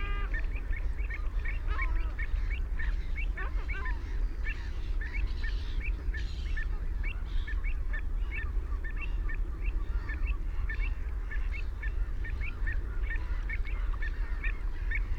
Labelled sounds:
Black-headed Gull (Chroicocephalus ridibundus)